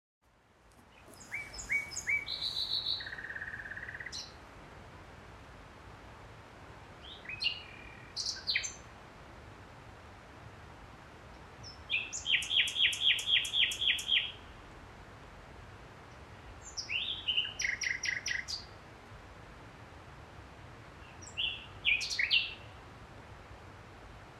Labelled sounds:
Common Nightingale (Luscinia megarhynchos)
- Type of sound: song
- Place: Kvarnbo, Uppsala, Uppsala län, Sweden
- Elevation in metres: 30
- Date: 2021-05-17 00:00